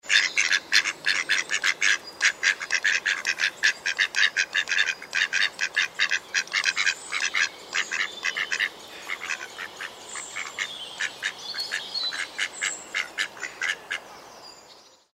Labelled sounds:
Mallard (Anas platyrhynchos)
- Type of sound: call
- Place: Van Brienenlaantje, Wassenaar, ZH, Netherlands
- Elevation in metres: 0
- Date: 2011-05-30 08:20
- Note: A walking gang of bastards apparently begging for food. [52.100, 4.339]